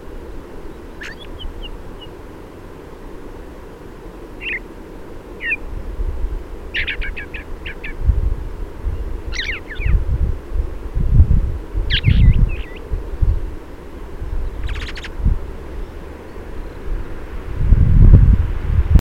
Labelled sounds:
Ring Ouzel (Turdus torquatus)
- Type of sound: subsong